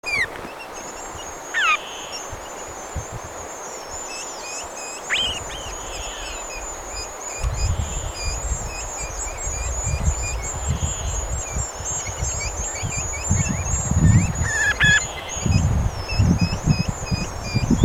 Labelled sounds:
Siberian Nuthatch (Sitta arctica)
- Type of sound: begging call, call, chicks in a hollow, hatchling or nestling, knock beak
- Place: Momskiy Natsional'nyy Ulus, Sakha Republic, Russian Federation
- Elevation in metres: 480
- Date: 2021-06-14 07:00